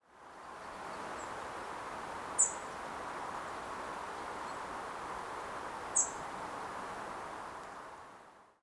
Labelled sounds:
European Robin (Erithacus rubecula)
- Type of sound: call
- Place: Gemeinde Meiningen (near Meiningen), Feldkirch District, Vorarlberg, Austria
- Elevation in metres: 420
- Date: 2021-10-30 08:30